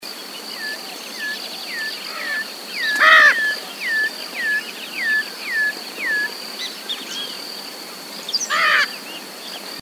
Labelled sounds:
Campo Troupial (Icterus jamacaii)
- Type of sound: song
- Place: Fazenda Nova Esperança, 40km east of Canudos, BA, Brazil
- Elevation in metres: 310
- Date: 2007-09-17 06:09